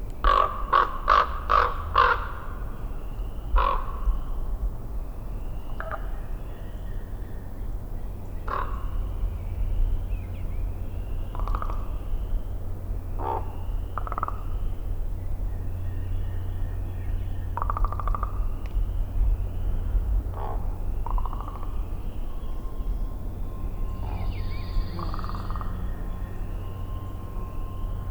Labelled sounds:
Northern Raven (Corvus corax)
- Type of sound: call